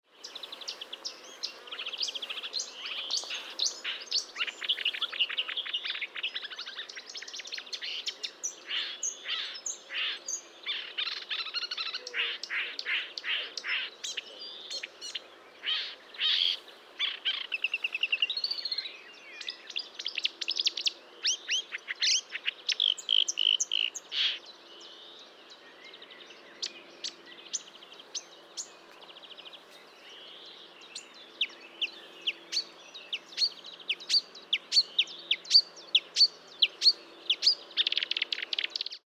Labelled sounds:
Marsh Warbler (Acrocephalus palustris)
- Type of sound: song
- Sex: male
- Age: adult
- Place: Arrondissement de Pontarlier (near Sainte-Colombe), Doubs, Bourgogne-Franche-Comté, France
- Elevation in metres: 800
- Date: 2022-06-19 07:00
- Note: Une Rousserolle des buissons est présente sur le site depuis 8 jours mais je crois bien avoir enregistré une verderolle